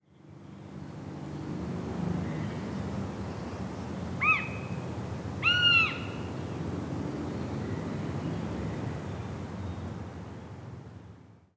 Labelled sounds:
Northern Goshawk (Accipiter gentilis)
- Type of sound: call
- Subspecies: gentilis
- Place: Naturpark Stromberg-Heuchelberg, Baden-Württemberg, Germany
- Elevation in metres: 400
- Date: 2020-04-05 17:11
- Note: Unattended recording from frequently used forest track in mixed forest. High-pass filter 75 Hz 48 dB, Volume +8 dB. Equipment: Sony PCM-D100. Extract of XC593858. Not exact location due to conservation